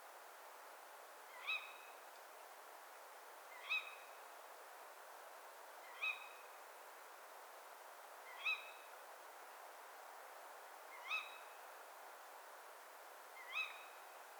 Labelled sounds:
Tawny Owl (Strix aluco)